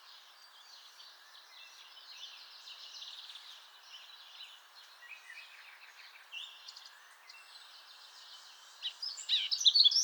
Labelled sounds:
House Wren (Troglodytes aedon)
- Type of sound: song